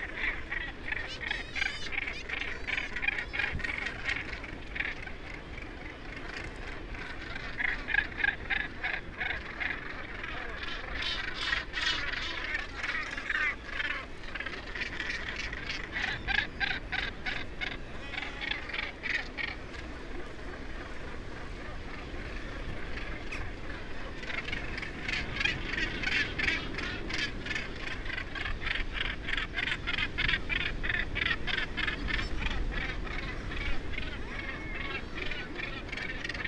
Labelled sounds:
Northern Gannet (Morus bassanus)